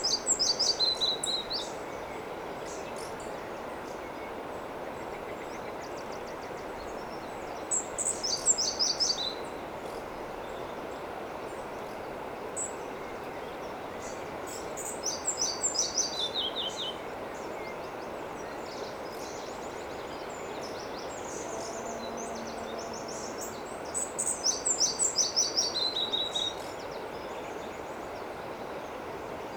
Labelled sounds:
Red-breasted Flycatcher (Ficedula parva)
- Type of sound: song